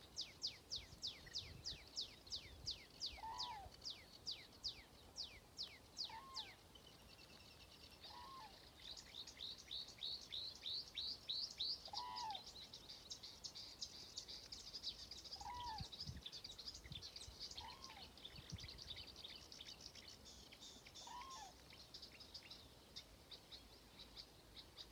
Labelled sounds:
Marsh Warbler (Acrocephalus palustris)
- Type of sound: song